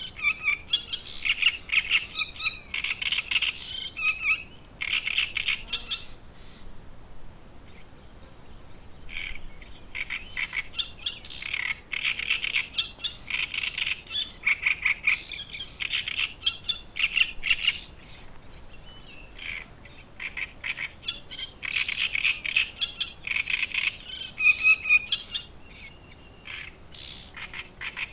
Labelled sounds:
Great Reed Warbler (Acrocephalus arundinaceus)
- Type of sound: song